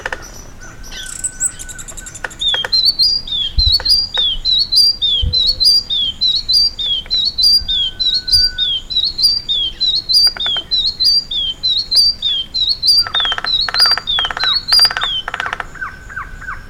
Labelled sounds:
Tropical Gnatcatcher (Polioptila plumbea)
- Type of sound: song
- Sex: male
- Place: Oriximiná, Pará, Brazil
- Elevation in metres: 20
- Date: 2016-07-15 07:00